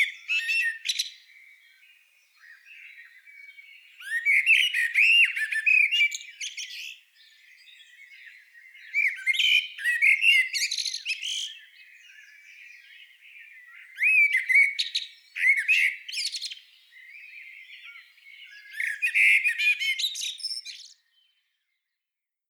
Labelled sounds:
Common Blackbird (Turdus merula)
- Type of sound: dawn song